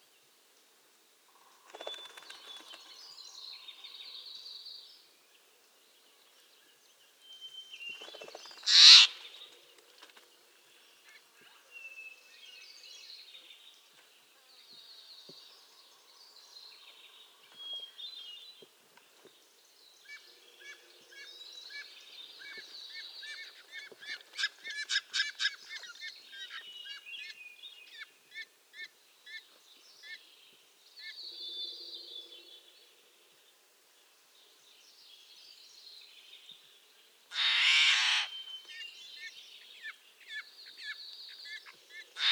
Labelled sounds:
Steller's Jay (Cyanocitta stelleri)
- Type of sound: call